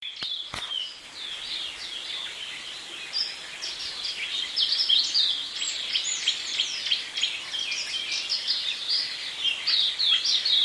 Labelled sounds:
Cape White-eye (Zosterops virens)
- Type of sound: call
- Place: Humansdorp, Western District, Eastern Cape, South Africa
- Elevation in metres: 320
- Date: 2017-12-12 06:30